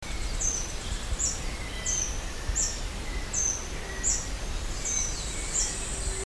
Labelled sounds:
Scale-throated Hermit (Phaethornis eurynome)
- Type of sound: song
- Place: RPPN Prima Luna, Nova Trento, Santa Catarina, Brazil
- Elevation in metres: 350
- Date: 2009-12-22